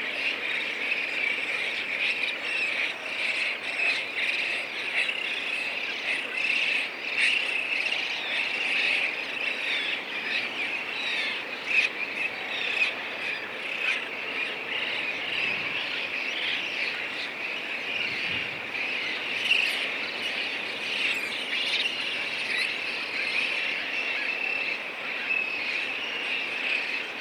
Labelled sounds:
Cassin's Auklet (Ptychoramphus aleuticus)
- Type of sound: song